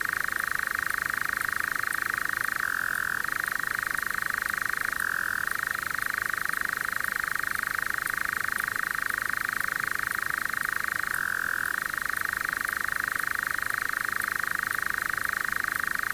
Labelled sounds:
European Nightjar (Caprimulgus europaeus)
- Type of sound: song